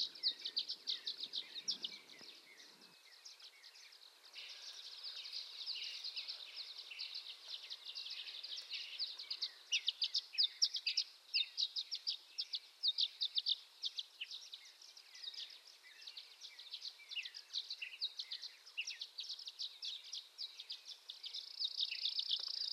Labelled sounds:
Violet-green Swallow (Tachycineta thalassina)
- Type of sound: dawn song